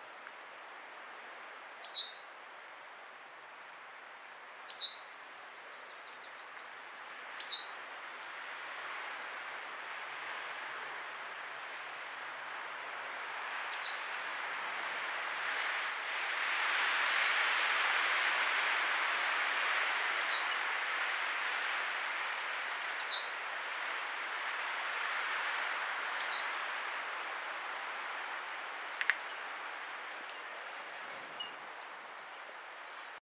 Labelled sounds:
Bicknell's Thrush (Catharus bicknelli)